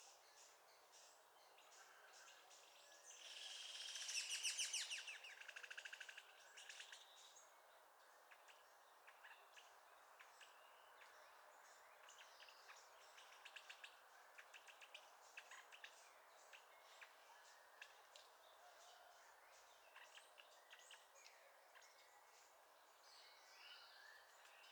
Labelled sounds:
White-throated Towhee (Melozone albicollis)
- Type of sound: call
- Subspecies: albicollis
- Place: MEX, Oax, oaxaca Jardin Botanico, Mexico
- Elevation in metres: 1600
- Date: 2021-12-26 06:30